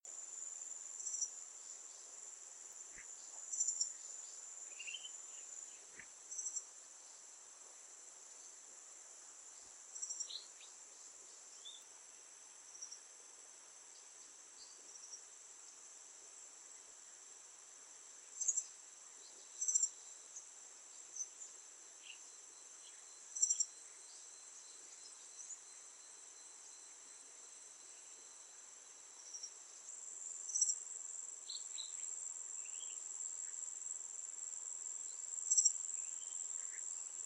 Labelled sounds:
Grey-streaked Flycatcher (Muscicapa griseisticta)
- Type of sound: call
- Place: SAFE project, Sabah, Borneo, Malaysia
- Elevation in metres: 300
- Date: 2015-03-02 11:30